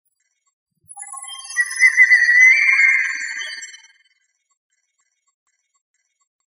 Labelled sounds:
Mountain Serpent Eagle (Spilornis kinabaluensis)
- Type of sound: call
- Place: Gunung Menyapa, East Kalimantan, Borneo, Indonesia
- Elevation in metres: 1100
- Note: Poor recording, heavily edited